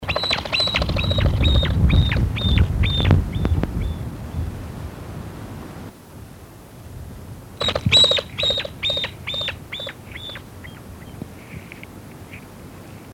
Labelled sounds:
Ornate Tinamou (Nothoprocta ornata)
- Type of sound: call
- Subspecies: branickii
- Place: Ayacucho: near Señal Cerro Palmaderas W Pampa Galeras, Peru
- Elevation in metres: 3920
- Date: 1987-03-11
- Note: Grassland. Same bird flushed twice. Ref. tape 2B 106-,-109